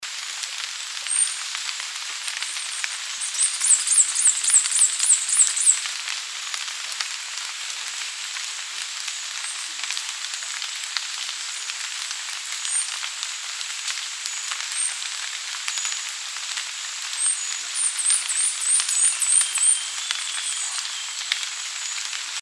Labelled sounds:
Wallace's Fairywren (Sipodotus wallacii)
- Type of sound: song
- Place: Kwatu Lodge (clearing location), Ketu River (Elevala River tributary), Western Province, Papua New Guinea
- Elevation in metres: 40
- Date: 2015-07-26 08:22